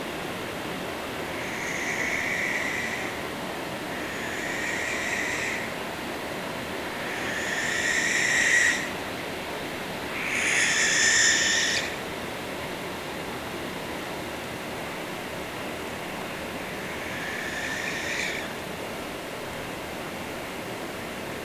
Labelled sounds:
Western Barn Owl (Tyto alba)
- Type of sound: flight call, nocturnal flight call
- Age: adult
- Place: Saint-Vincent-sur-Jard, Vendée, Pays de la Loire, France
- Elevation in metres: 10
- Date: 2020-07-14 05:01
- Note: SM4 High pass filter 220 Hz Pre-Amp 26 dB Gain 16 dB